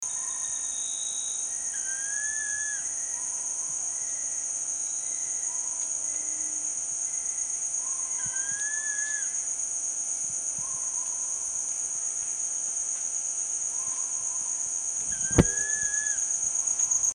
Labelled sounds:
Rufous-tailed Flatbill (Ramphotrigon ruficauda)
- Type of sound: song
- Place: Rio Chandless - Parque Estadual Chandless, Manoel Urbano - Acre, Brazil
- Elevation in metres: 180
- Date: 2019-05-07 07:00